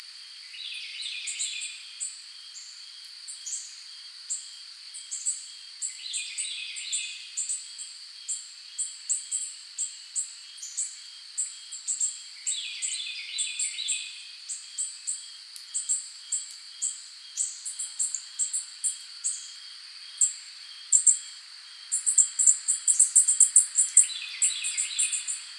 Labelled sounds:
Northern Cardinal (Cardinalis cardinalis)
- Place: Hendrix Habitat - Fairview, Williamson County, Tennessee, United States
- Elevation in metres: 260
- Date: 2020-09-23 06:30